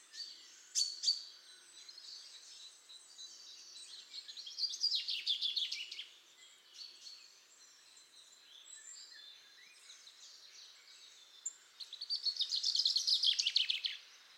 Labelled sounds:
Common Chaffinch (Fringilla coelebs)
- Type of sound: song